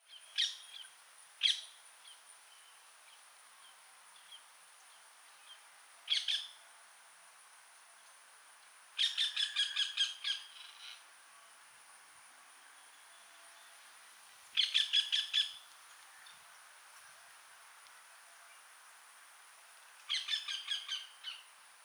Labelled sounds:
Rose-ringed Parakeet (Psittacula krameri)
- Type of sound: call
- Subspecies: krameri
- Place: Parc forestier de Hann, Dakar, Senegal
- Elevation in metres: 10
- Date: 2016-12-12 16:30